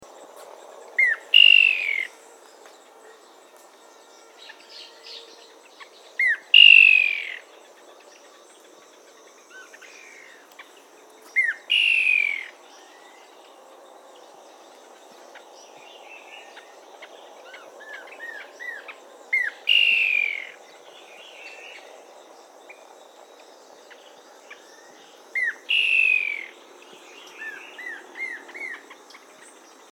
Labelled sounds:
Riparian Antbird (Cercomacroides fuscicauda)
- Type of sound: song
- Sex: female, male
- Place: C. P. Limón, Bellavista, San Martin, Peru
- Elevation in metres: 280
- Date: 2013-09-19 15:09
- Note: Mainly male song, at 0:17 and 0:27 also female song. Volume slightly increased